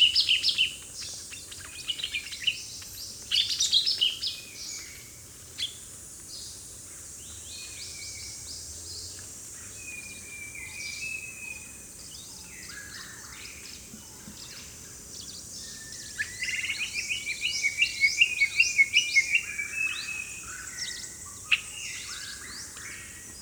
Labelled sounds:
Malabar Woodshrike (Tephrodornis sylvicola)
- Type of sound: call